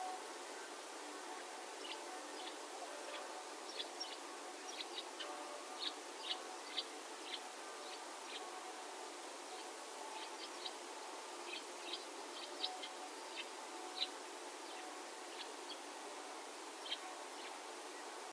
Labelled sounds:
Eurasian Tree Sparrow (Passer montanus)
- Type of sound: call